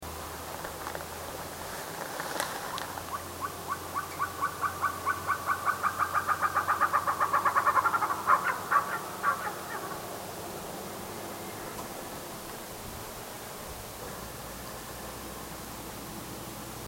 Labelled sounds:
Tibetan Snowcock (Tetraogallus tibetanus)
- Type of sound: call
- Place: along S303 road, Balang Shan, Sichuan, China
- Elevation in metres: 4400
- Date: 2014-07-15 10:35
- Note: Two birds on rocky ridge above road, near highest point of the pass. The birds started preening after one of this call was given. Recorded with internal microphone of Edirol R09-HR